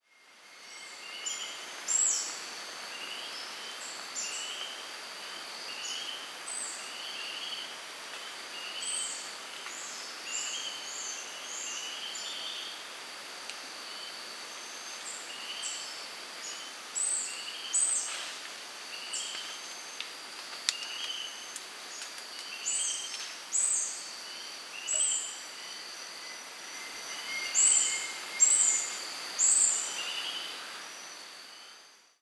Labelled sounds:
Brown Barbet (Caloramphus fuliginosus)
- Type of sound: song
- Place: Borneo Highlands Resort, Sarawak, Malaysia
- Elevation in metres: 950
- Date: 2018-06-28 15:25